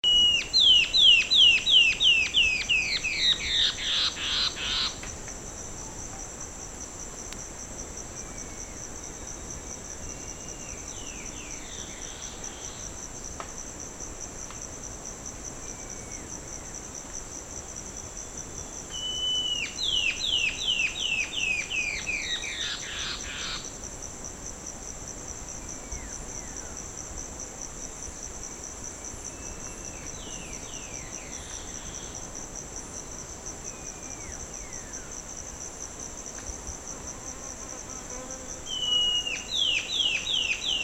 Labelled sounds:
White-breasted Antbird (Rhegmatorhina hoffmannsi)
- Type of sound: song
- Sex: female, male
- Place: Machadinho d'Oeste, Rondônia, Brazil
- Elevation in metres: 120
- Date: 2014-01-28 09:30